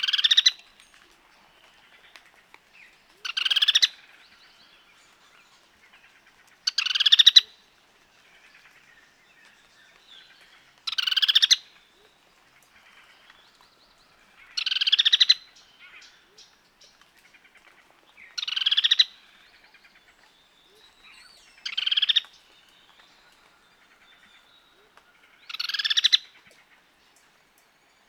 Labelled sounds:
Blackish-headed Spinetail (Synallaxis tithys)
- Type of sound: song